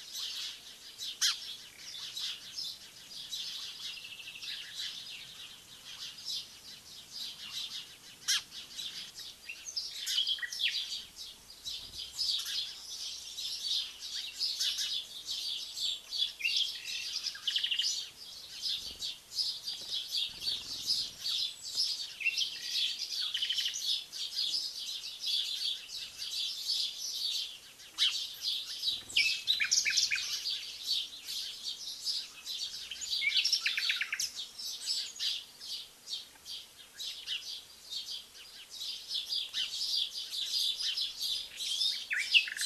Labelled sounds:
House Sparrow (Passer domesticus)